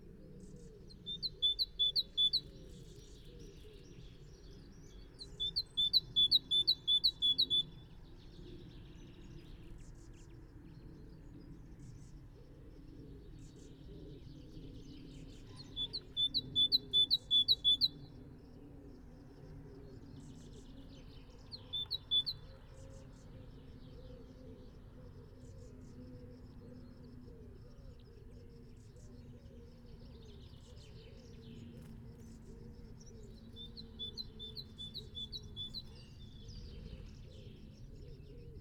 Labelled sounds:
Great Tit (Parus major)
- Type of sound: call